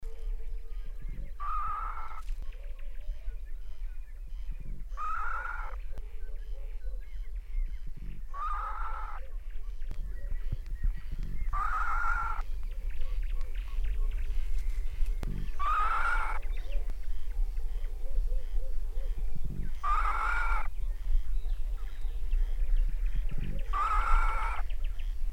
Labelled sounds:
Corn Crake (Crex crex)
- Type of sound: call, soft call
- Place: Kampinoski NP, Poland
- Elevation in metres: 60
- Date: 2011-05-22 23:30